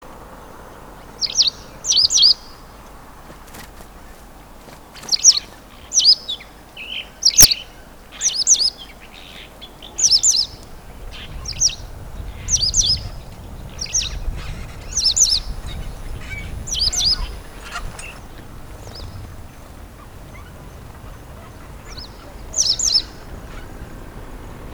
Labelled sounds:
White Wagtail (Motacilla alba)
- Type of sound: call
- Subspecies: leucopsis
- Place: “ Near Cixi” Hangzhou Bay Wetlands Centre, China
- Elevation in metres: 3
- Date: 2011-10-09 10:00